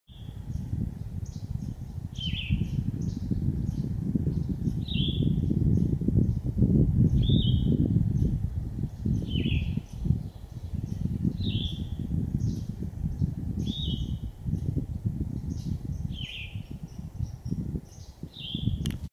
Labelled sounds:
Yellow-throated Vireo (Vireo flavifrons)
- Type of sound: song
- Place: Ritchot, Division No. 2, Manitoba, Canada
- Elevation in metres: 240
- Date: 2017-05-23 12:00